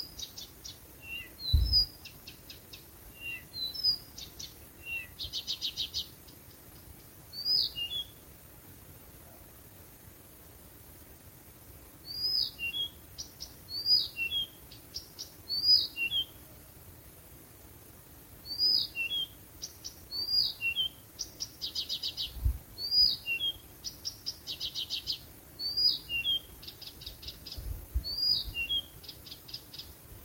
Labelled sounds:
Blyth's Reed Warbler (Acrocephalus dumetorum)
- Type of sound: song